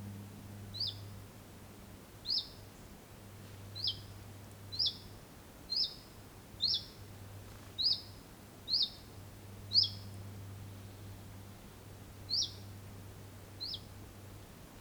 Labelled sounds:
Common Chiffchaff (Phylloscopus collybita)
- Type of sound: call